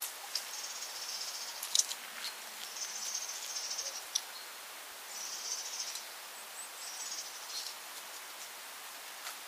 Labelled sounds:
Eurasian Wren (Troglodytes troglodytes)
- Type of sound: call
- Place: Ashton Keynes, Wiltshire, England, United Kingdom
- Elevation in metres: 80
- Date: 2014-10-25 17:00
- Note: Coming from dense bushes.Could it be Wren?